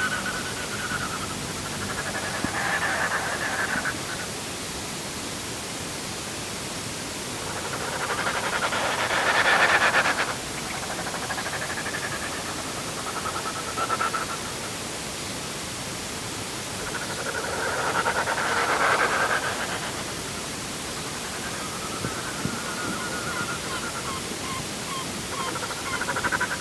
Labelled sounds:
Puna Snipe (Gallinago andina)